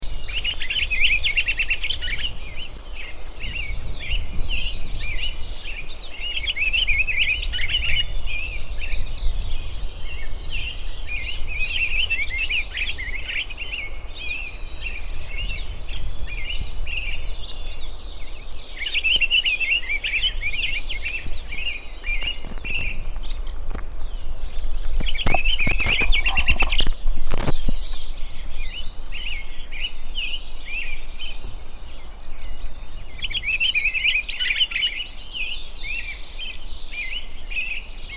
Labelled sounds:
Pine Grosbeak (Pinicola enucleator)
- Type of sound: song
- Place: Hinsdale CR 50, Slumgullion Pass, Hinsdale County, Colorado, United States
- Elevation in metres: 3400
- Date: 2016-06-27 05:15
- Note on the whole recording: Dawn songs from a bird in conifer grove just off roadside. Same individual and session as XC369902. More significant handling noise and 'contamination' from nearby American Robin